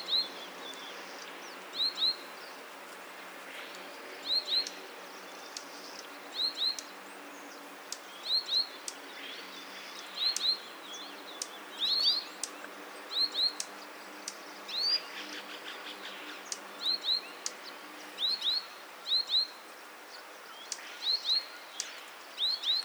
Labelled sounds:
Plumbeous Euphonia (Euphonia plumbea)